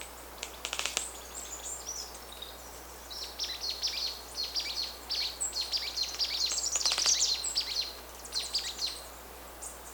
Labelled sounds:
Brown-backed Chat-Tyrant (Ochthoeca fumicolor)
- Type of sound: song
- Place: Finca el Vergel, Vereda Toche, limite entre Cajamarca y Salento entre Quindio y Tolima, Colombia
- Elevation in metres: 3600
- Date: 2008-05-04 06:10